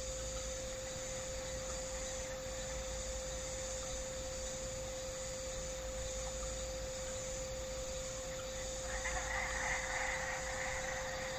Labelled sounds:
Boana raniceps